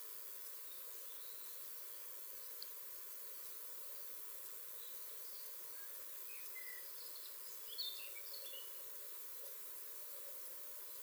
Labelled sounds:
Eurasian Blackcap (Sylvia atricapilla)
- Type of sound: song